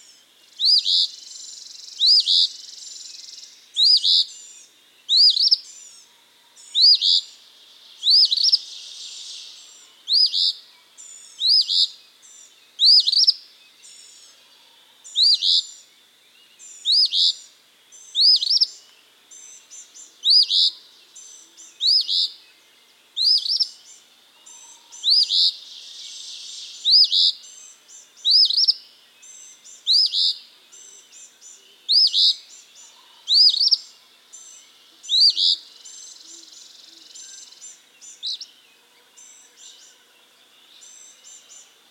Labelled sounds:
Eastern Phoebe (Sayornis phoebe)
- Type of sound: song